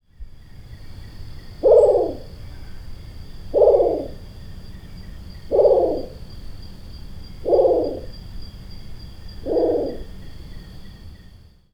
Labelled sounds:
Tawny-browed Owl (Pulsatrix koeniswaldiana)
- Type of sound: call
- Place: Santo André, Santo André, São Paulo, Brazil
- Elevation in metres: 900
- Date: 2021-09-11 16:00